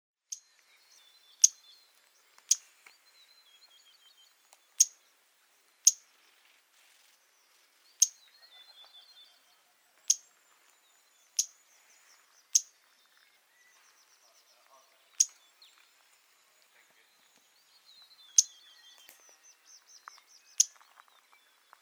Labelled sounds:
New Zealand Fernbird (Poodytes punctatus)
- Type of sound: call
- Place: Waipapa Ecological Area, Pureora Forest, North Island, New Zealand
- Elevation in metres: 300
- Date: 2016-11-22 07:00
- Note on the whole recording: Natural vocalizations from two birds from two pairs (second bird starts at about 0:38) in second growth of Manuka and Scotch Broom near podocarp forest. The birds were about 1-3m up in dense brush